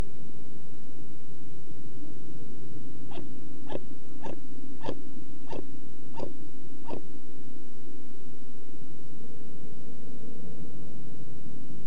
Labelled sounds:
Mute Swan (Cygnus olor)
- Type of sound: call, wingbeats
- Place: Tacumshane, Wexford, County Wexford, Ireland
- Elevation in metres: 0
- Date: 2022-01-20 22:47